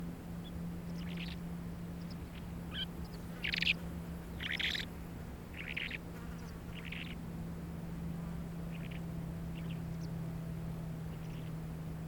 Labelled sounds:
Calandra Lark (Melanocorypha calandra)
- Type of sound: flight call
- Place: Besh Barmag, Azerbaijan
- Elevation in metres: -10
- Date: 2018-10-04 16:00